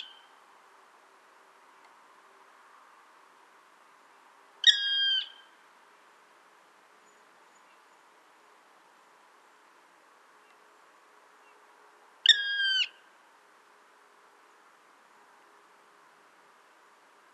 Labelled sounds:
Black Woodpecker (Dryocopus martius)
- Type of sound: song